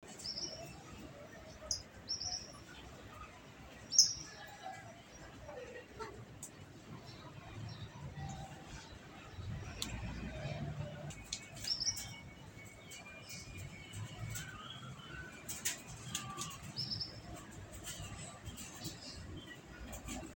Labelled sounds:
Tropical Kingbird (Tyrannus melancholicus)
- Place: Los Esteros (near Manta), Manta, Manabí, Ecuador
- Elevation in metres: 20
- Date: 2021-10-21 17:30